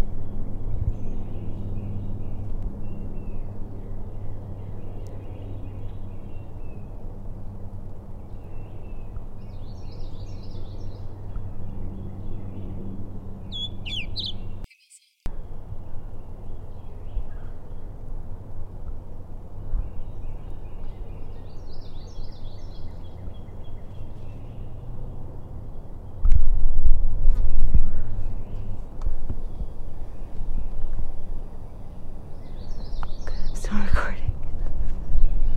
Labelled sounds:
Orchard Oriole (Icterus spurius)
- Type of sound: song